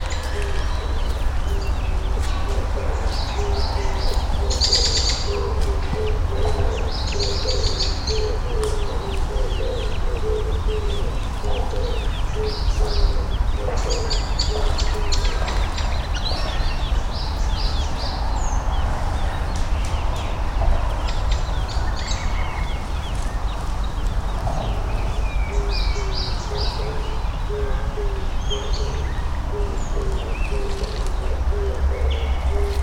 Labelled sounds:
Chinese Blackbird (Turdus mandarinus)
- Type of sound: song
- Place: Meitian Zhou, Wuyuan, Jiangxi Province, China
- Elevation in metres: 80
- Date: 2017-04-23 16:00